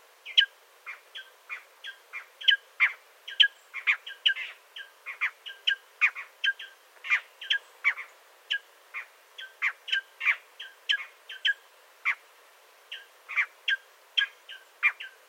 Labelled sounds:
Yellow-tailed Oriole (Icterus mesomelas)
- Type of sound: call
- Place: Hacienda Limon, Cajamarca, Peru
- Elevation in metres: 2000
- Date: 2015-06-17 10:00